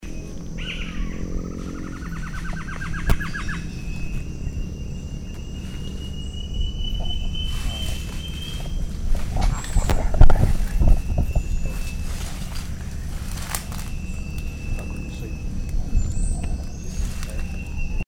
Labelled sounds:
Common Paradise Kingfisher (Tanysiptera galatea)
- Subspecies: nais
- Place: Ambon, Indonesia
- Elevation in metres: 60
- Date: 2019-07-01 08:00